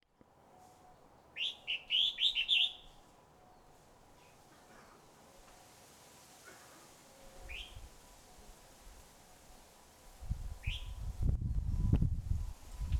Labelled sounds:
Collared Finchbill (Spizixos semitorques)
- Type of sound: call, song
- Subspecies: cinereicapillus
- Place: Taiwan, Kaohsiung City
- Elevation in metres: 20
- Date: 2013-02-09 14:18
- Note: Typical song between 1,500-5,000Hz